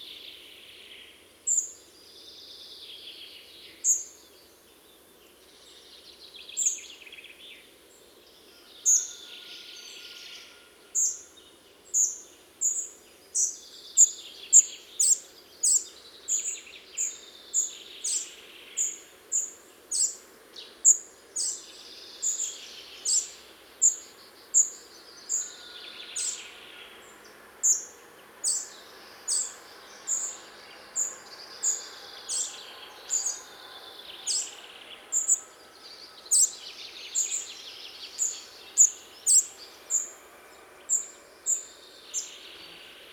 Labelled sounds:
Spotted Flycatcher (Muscicapa striata)
- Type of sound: song
- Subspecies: neumanni
- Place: Lesbos Prefecture (near Achladeri), North Aegean, Egeo, Greece
- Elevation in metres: 10
- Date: 2016-05-30 11:00
- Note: Singing in pine forest